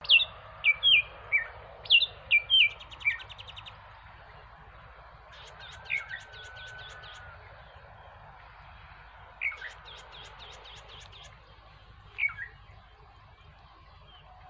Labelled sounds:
Spotted Palm Thrush (Cichladusa guttata)
- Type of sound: song
- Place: Road past Amboseli sopa lodge, Amboseli Np, Kenya
- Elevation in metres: 1300
- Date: 2021-05-08 6:46